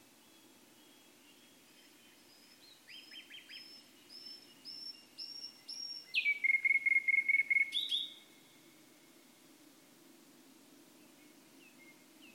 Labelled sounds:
Common Nightingale (Luscinia megarhynchos)
- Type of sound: song